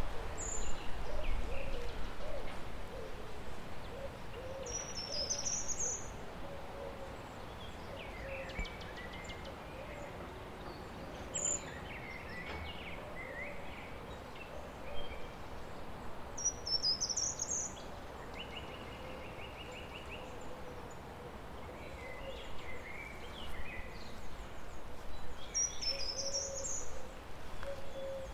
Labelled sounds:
Short-toed Treecreeper (Certhia brachydactyla)